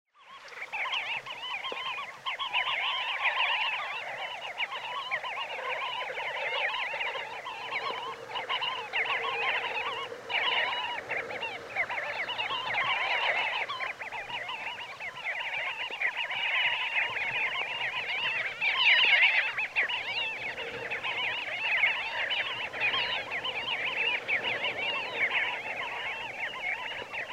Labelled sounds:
Namaqua Sandgrouse (Pterocles namaqua)
- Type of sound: call
- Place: P2250, Tangua, Western Cape, South Africa
- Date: 2017-09-19 09:00